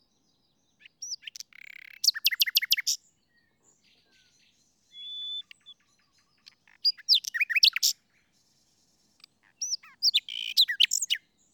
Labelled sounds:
Common Nightingale (Luscinia megarhynchos)
- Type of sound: song
- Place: Starrkärret, Mellby, Öland, Sweden
- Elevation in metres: 10
- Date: 2019-06-06 03:41
- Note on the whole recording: Clearly visible high up in a dry tree. The same bird as XC531062, XC531065 and XC531066